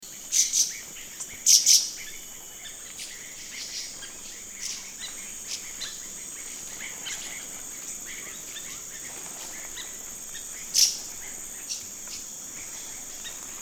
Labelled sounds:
Streaked Bulbul (Ixos malaccensis)
- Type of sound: call
- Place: Johor, Panti Forest Reserve, Bunker Trail, cKm5, Malaysia
- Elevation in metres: 50
- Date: 2012-12-08 11:02